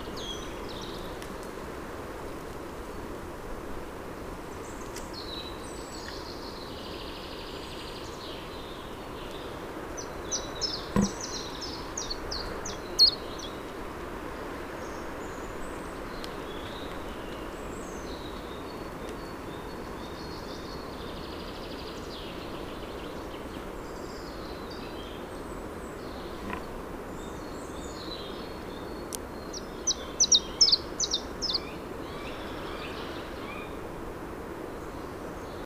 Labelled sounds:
Common Chiffchaff (Phylloscopus collybita)
- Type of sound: song